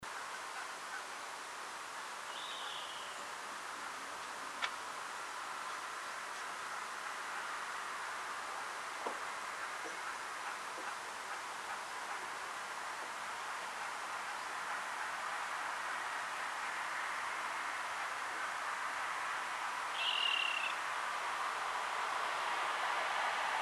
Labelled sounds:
Water Rail (Rallus aquaticus)
- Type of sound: nocturnal flight call
- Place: Holskottelanden, Enschede, Overijssel, Netherlands
- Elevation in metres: 40
- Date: 2019-04-06 01:06